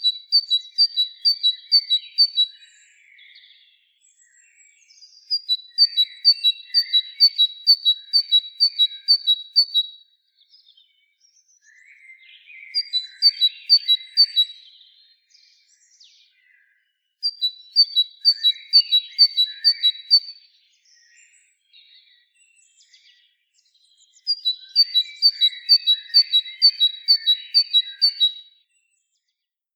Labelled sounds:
Great Tit (Parus major)
- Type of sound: song